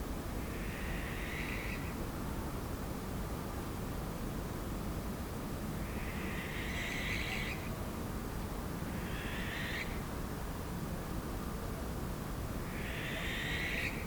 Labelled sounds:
Western Barn Owl (Tyto alba)